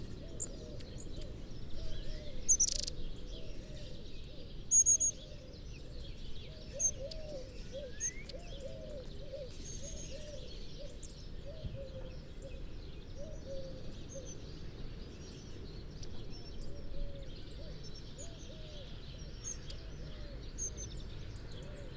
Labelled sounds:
Long-tailed Tit (Aegithalos caudatus)
- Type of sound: call
- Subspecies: rosaceus
- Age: adult
- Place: Ryedale District (near Helperthorpe), North Yorkshire, England, United Kingdom
- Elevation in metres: 80
- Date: 2020-03-15 06:23
- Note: Long-tailed tit call ... parabolic dpa 4060s to MIxPre3 ... not filtered ... background noise